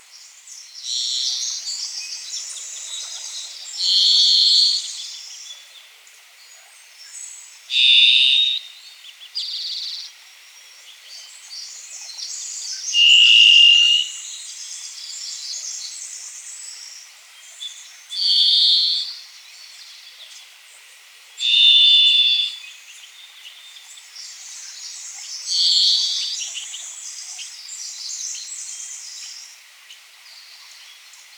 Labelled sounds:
Varied Thrush (Ixoreus naevius)
- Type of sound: song
- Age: adult
- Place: Thornton Creek Ravine, Seattle, King County, Washington, United States
- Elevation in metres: 60
- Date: 2020-04-19 7:47
- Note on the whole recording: Bird unseen in dense undergrowth in wooded ravine